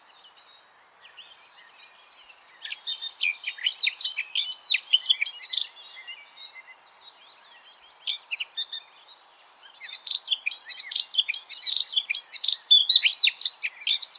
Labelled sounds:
Eurasian Blackcap (Sylvia atricapilla)
- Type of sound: song